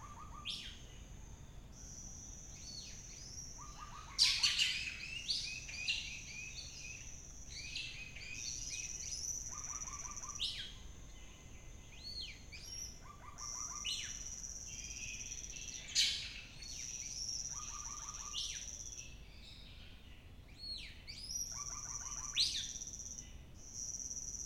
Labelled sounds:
Tooth-billed Bowerbird (Scenopoeetes dentirostris)
- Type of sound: song